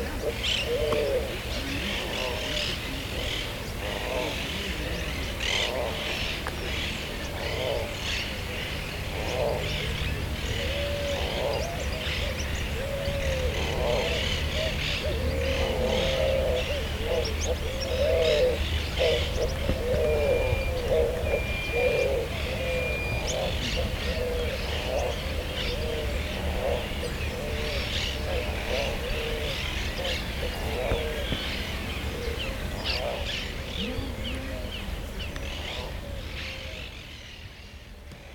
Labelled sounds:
Spot-winged Pigeon (Patagioenas maculosa)